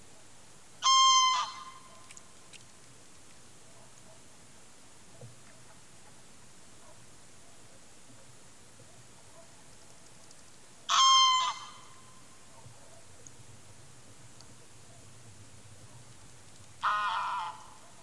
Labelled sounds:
Greylag Goose (Anser anser)
- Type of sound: call
- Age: adult
- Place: Rossa, Cork, County Cork, Ireland
- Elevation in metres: 90
- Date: 2022-05-03 01:30
- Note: SM micro